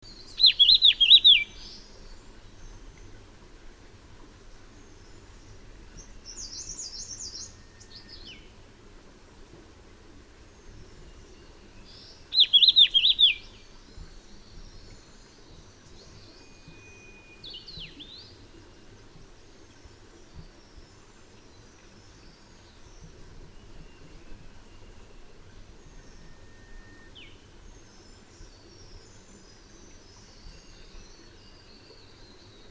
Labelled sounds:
Tawny-breasted Wren-Babbler (Spelaeornis longicaudatus)
- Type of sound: song
- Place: Shillong, Meghalaya, India
- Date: 2006-03-05